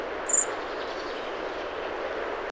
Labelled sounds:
Common Blackbird (Turdus merula)
- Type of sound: flight call
- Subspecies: merula
- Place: Greifswalder Oie, Mecklenburg-Vorpommern, Germany
- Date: 2011-12-28